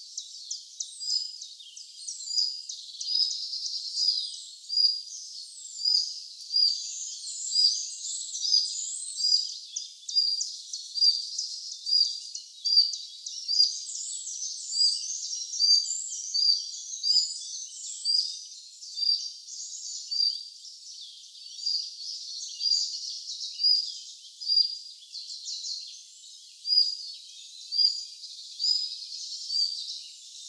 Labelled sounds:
Collared Flycatcher (Ficedula albicollis)
- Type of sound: call